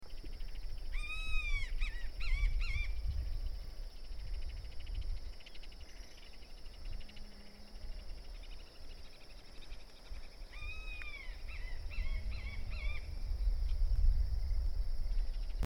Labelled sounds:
White-tailed Hawk (Geranoaetus albicaudatus)
- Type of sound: song
- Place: Reserva Natural Rincón de Santa María. Ituzaingó, Corrientes, Argentina
- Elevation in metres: 90
- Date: 2011-11-15 17:30
- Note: El ave se encontraba sobrevolando encima de un sector de pino exótico